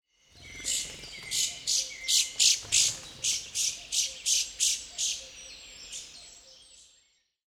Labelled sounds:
Common Chaffinch (Fringilla coelebs)
- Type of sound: antagonistic call
- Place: Velyki Berehy, Berehivs'kyi district, Zakarpattia Oblast, Ukraine
- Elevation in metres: 130
- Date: 2023-04-28 10:20